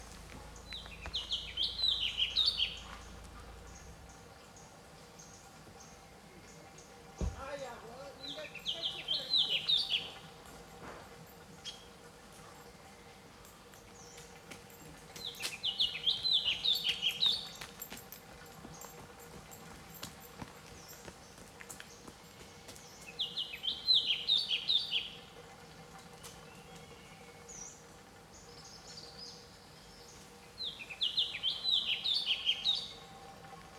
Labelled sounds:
Orange-bellied Leafbird (Chloropsis hardwickii)
- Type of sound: song
- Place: Tian Chi, Jian Feng Ling, Hainan, China
- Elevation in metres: 800
- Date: 2023-03-14 07:00